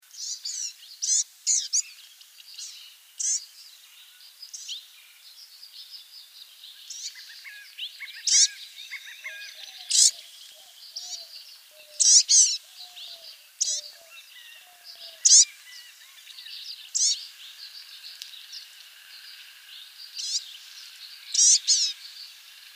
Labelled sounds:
Blue-grey Gnatcatcher (Polioptila caerulea)
- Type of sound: call, song
- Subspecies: obscura
- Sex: female, male
- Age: adult
- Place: Arroyo La Bocana, Ensenada, Baja California, Mexico
- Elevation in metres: 300
- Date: 2021-04-21 07:42
- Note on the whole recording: male at start, then close female giving simple calls